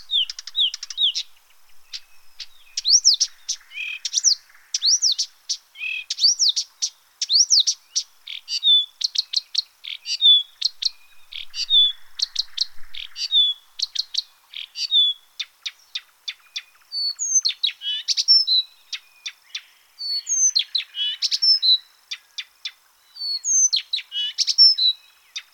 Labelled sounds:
Blyth's Reed Warbler (Acrocephalus dumetorum)